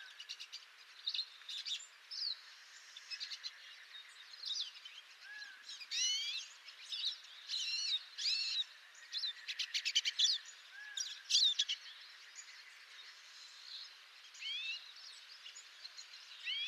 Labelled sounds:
Pine Siskin (Spinus pinus)